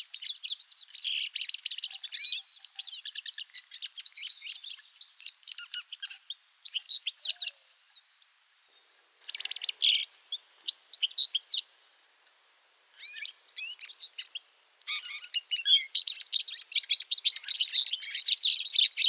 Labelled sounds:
Lawrence's Goldfinch (Spinus lawrencei)